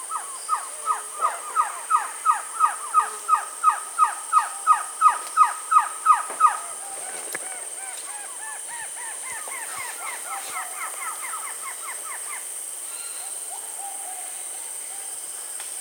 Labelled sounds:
Green-backed Trogon (Trogon viridis)
- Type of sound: song